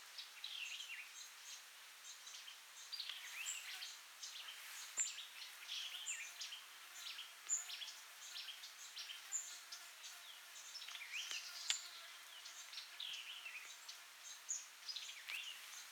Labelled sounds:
White-eyed Vireo (Vireo griseus)
- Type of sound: call, song
- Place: Sima de las Cotorras, Ocozocoautla de Espinosa, Chiapas, Mexico
- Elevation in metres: 850
- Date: 2017-10-30 11:00
- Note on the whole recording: Recording edited for clarity. Song is heard throughout the clip. Call is given at 01:11